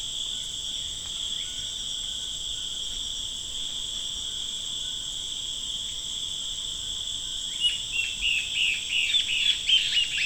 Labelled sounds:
Peruvian Warbling Antbird (Hypocnemis peruviana)
- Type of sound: song